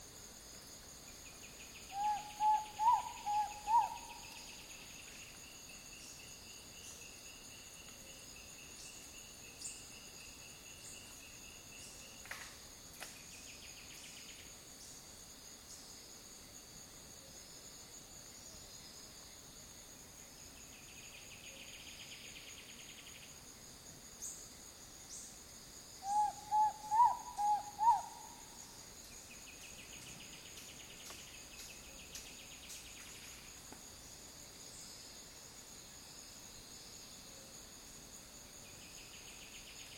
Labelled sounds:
Spotted Antpitta (Hylopezus macularius)
- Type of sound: song
- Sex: male
- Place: Brownsberg Natuurpark, Brokopondo, Suriname
- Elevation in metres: 480
- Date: 2012-11-30 08:41
- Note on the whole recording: Distance to mic. 8m. Natural song from sticks and logs 0.1-0.4m above ground. Same bird as XC114040, singing 170m from earlier location. Female present within 10m